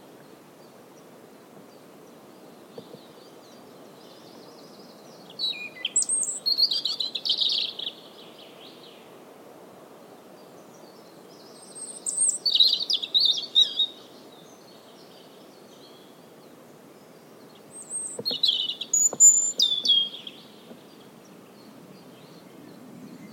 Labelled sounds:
European Robin (Erithacus rubecula)
- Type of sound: song